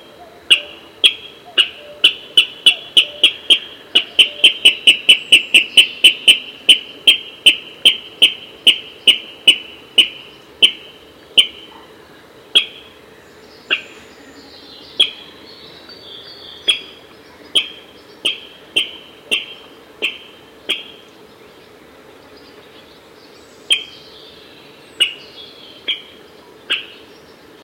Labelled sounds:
Water Rail (Rallus aquaticus)
- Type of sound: call